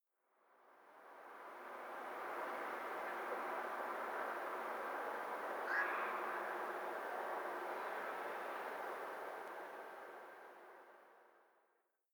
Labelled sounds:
Black-crowned Night Heron (Nycticorax nycticorax)
- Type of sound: nocturnal flight call
- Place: Poznań, Poznań, wielkopolskie, Poland
- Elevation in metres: 90
- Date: 2019-08-17 02:20
- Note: High Pass Filter (24dB/500Hz)